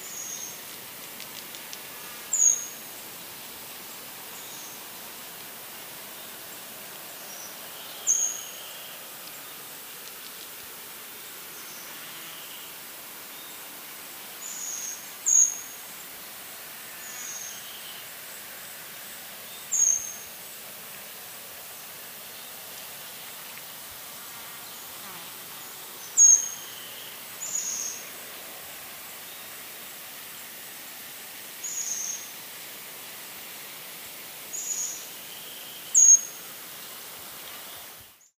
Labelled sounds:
Brown Creeper (Certhia americana)